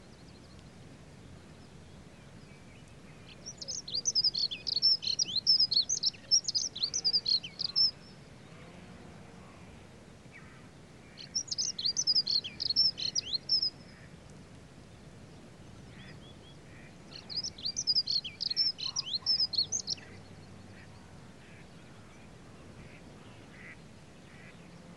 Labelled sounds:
Dunnock (Prunella modularis)
- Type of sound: song
- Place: Ballyvoge, Cork, County Cork, Ireland
- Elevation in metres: 50
- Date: 2022-04-21 08:00